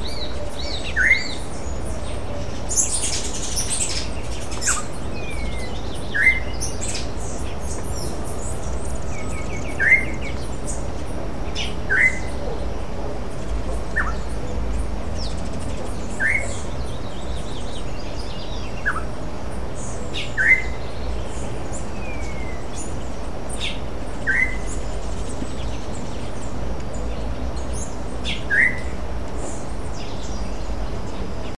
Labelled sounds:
Black-striped Sparrow (Arremonops conirostris)
- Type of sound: song